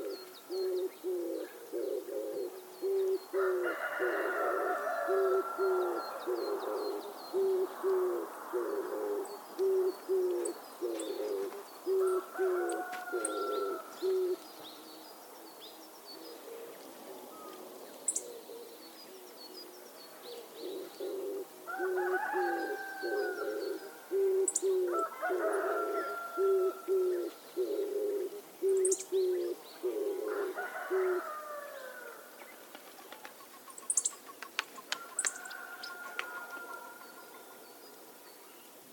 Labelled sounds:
Oriental Turtle Dove (Streptopelia orientalis)